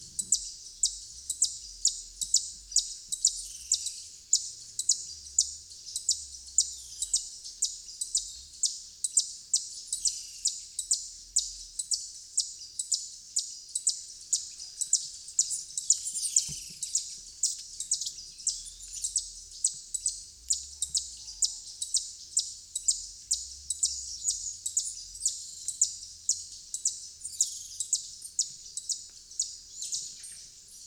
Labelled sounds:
Mexican Violetear (Colibri thalassinus)
- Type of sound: song
- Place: San Pablo Río Hondo, San Mateo Río Hondo, Oaxaca, Mexico
- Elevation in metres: 2700
- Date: 2021-10-03 10:30